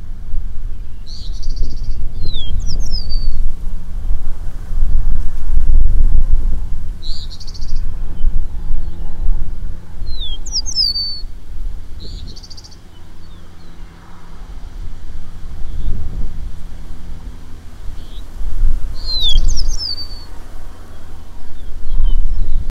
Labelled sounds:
Eastern Meadowlark (Sturnella magna)